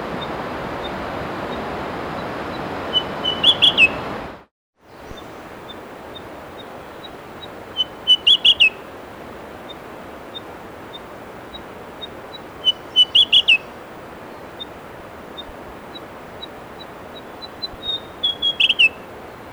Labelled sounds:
Grey-bellied Tesia (Tesia cyaniventer)
- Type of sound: song